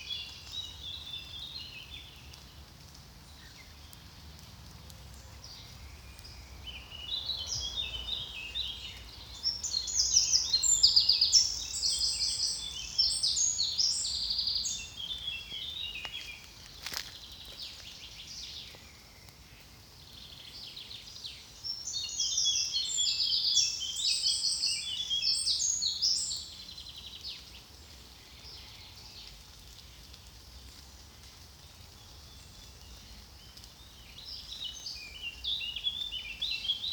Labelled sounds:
Eurasian Blackcap (Sylvia atricapilla)